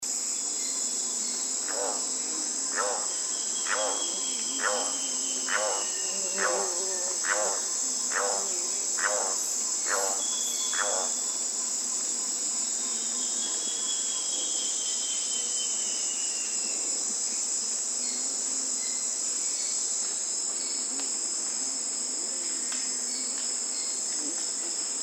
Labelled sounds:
Golden-collared Toucanet (Selenidera reinwardtii)
- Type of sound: song
- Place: Tapauá, Amazonas, Brazil
- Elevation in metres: 70
- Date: 2012-08-25 08:00